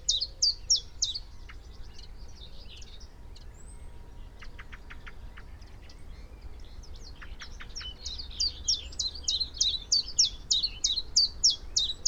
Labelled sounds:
Common Chiffchaff (Phylloscopus collybita)